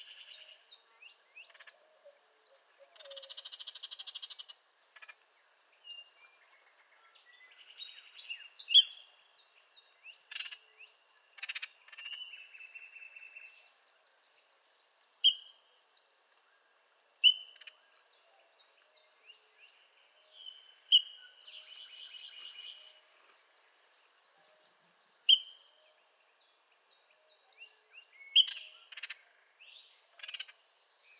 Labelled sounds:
Streak-backed Oriole (Icterus pustulatus)
- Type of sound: call